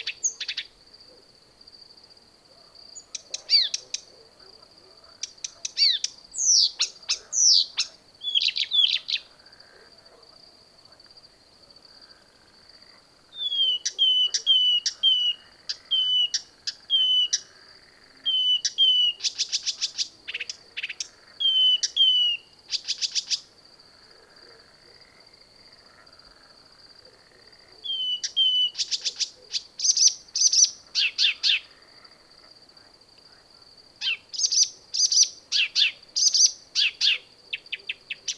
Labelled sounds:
Blyth's Reed Warbler (Acrocephalus dumetorum)
- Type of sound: song